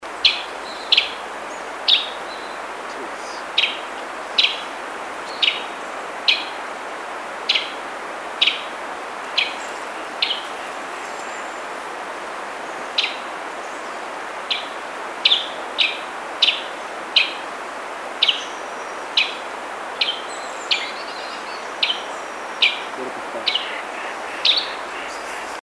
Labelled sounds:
Red Crossbill (Loxia curvirostra)
- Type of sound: call
- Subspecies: himalayensis
- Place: Road to Chele La, Bhutan
- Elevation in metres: 2800
- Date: 2012-11-04 11:30
- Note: Call from a perched bird in mixed fir and pine habitat near a river